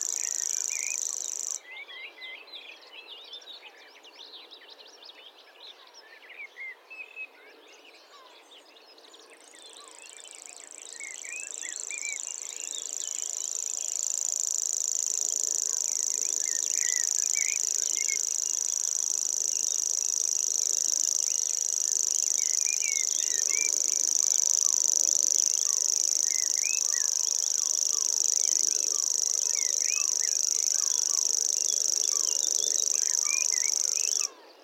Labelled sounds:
Common Grasshopper Warbler (Locustella naevia)
- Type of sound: song